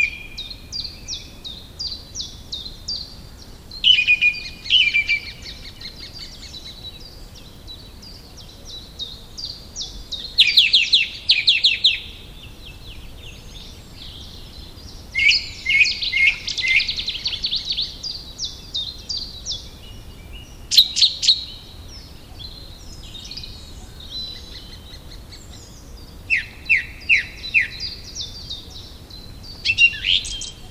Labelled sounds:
Song Thrush (Turdus philomelos)
- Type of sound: song